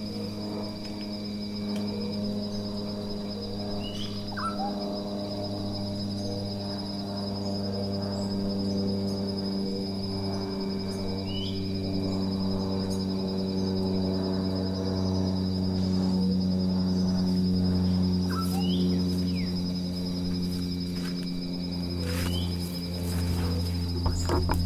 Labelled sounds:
Black-bellied Wren (Pheugopedius fasciatoventris)